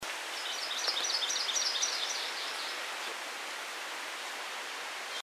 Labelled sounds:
Anianiau (Magumma parva)
- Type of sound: song
- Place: Alaka'i Swamp trail, Kaua'i, Hawaii, United States
- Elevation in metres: 1100
- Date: 2014-04-08 09:30
- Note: Natural song from an unseen bird in canopy of low mostly-native forest